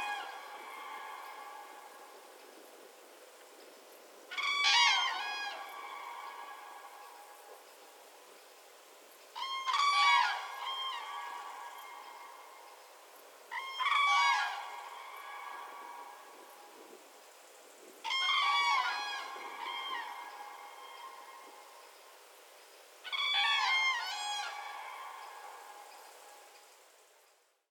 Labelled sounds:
Common Crane (Grus grus)
- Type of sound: call